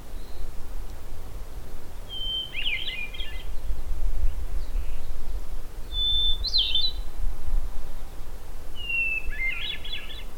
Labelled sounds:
Hermit Thrush (Catharus guttatus)
- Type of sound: song